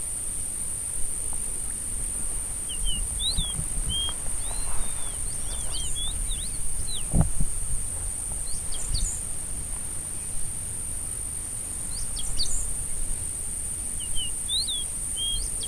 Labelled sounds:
Ibera Seedeater (Sporophila digiacomoi)
- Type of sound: song